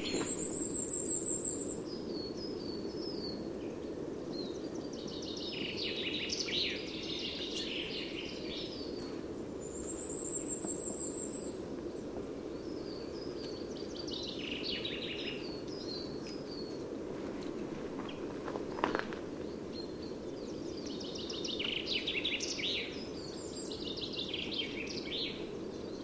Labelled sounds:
Common Firecrest (Regulus ignicapilla)
- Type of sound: call